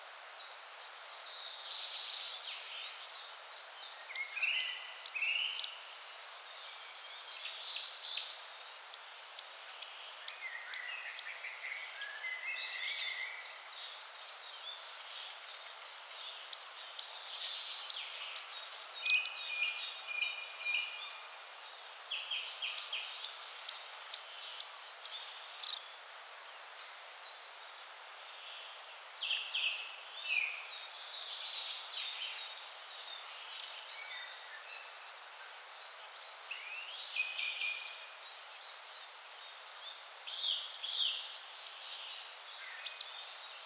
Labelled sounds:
Goldcrest (Regulus regulus)
- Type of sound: song
- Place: Landkreis Vorpommern-Greifswald (near Neu Boltenhagen), Mecklenburg-Vorpommern, Germany
- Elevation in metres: 50
- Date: 2021-04-24 11:30